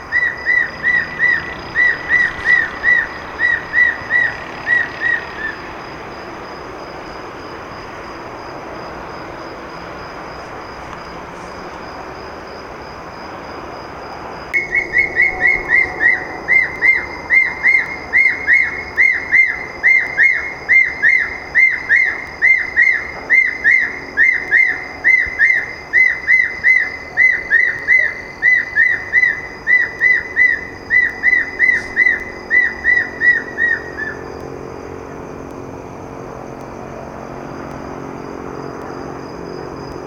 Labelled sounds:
Spotted Thick-knee (Burhinus capensis)
- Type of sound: call